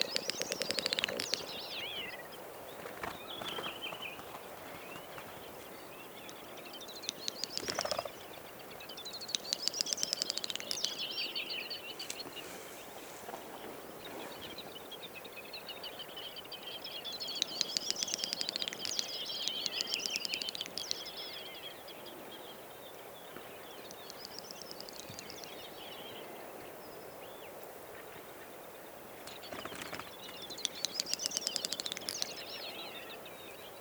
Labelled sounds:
Great Snipe (Gallinago media)
- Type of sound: lekking display male